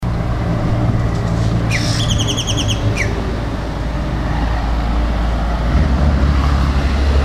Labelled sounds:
Great-tailed Grackle (Quiscalus mexicanus)
- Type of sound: call, song
- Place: Rancho Bella Vista, Lago de Yojoa, Santa Cruz de Yojoa, Cortés, Honduras
- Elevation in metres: 650
- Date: 2016-02-05 13:30